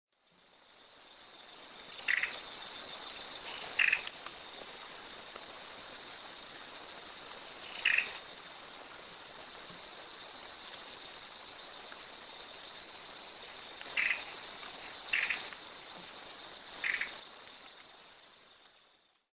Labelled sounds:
Ochre-faced Tody-Flycatcher (Poecilotriccus plumbeiceps)
- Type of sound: song
- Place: APA Capivari Monos, São Paulo, SP, Brazil
- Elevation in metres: 700
- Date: 2009-04-20 08:00